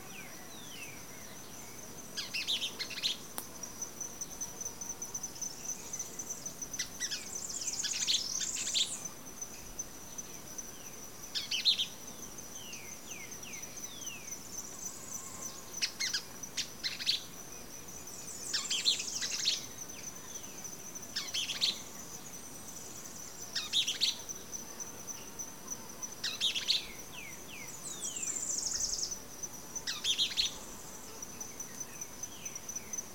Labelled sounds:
Mouse-colored Tyrannulet (Phaeomyias murina)
- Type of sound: song